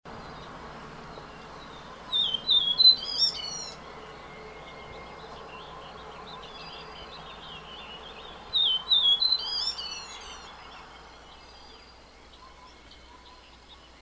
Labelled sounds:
Grey-cheeked Fulvetta (Alcippe morrisonia)
- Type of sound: song
- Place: Taroko Gorge, Taiwan
- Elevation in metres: 1500
- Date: 2009-04-19 10:00
- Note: Possibly a good species, endemic to Taiwan